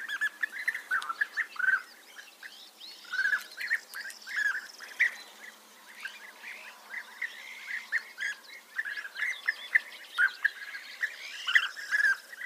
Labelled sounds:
European Bee-eater (Merops apiaster)